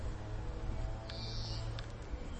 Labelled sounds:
European Greenfinch (Chloris chloris)
- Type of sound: song
- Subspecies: chloris
- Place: Gmina Kęty (near Kęty), Powiat oświęcimski, Małopolskie, Poland
- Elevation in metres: 280
- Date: 2021-05-07 13:30